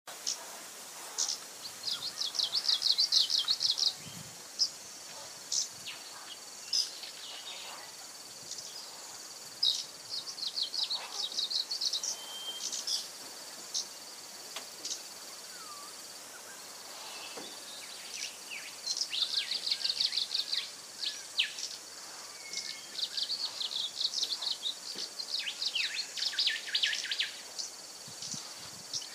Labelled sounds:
Kamchatka Leaf Warbler (Phylloscopus examinandus)
- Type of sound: call, song
- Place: Broome Bird Observatory, Western Australia, Australia
- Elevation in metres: 20
- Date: 2016-02-15 07:50
- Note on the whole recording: First record for Australian mainland. Singing and calling while foraging in deciduous shrubs. Call amplifed 15dB, with a high pass filter to remove some background noise